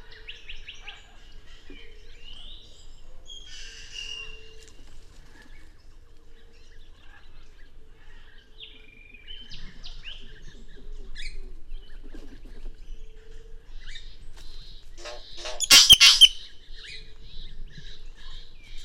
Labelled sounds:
Mexican Cacique (Cassiculus melanicterus)